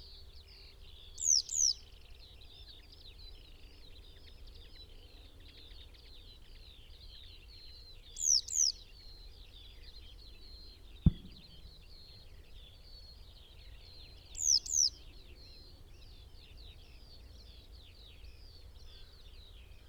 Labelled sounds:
Western Yellow Wagtail (Motacilla flava)